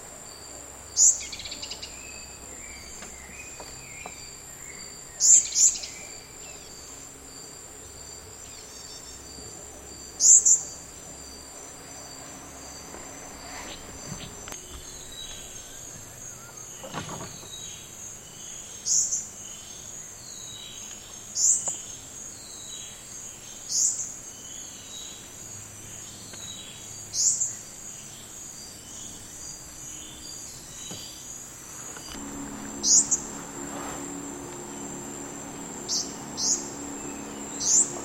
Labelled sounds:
Yellow-rumped Flowerpecker (Prionochilus xanthopygius)
- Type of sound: call
- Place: Menanggol tributary, Lower Kinabatangan River, Sabah, Borneo, Malaysia
- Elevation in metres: 10
- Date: 2013-08-21 08:00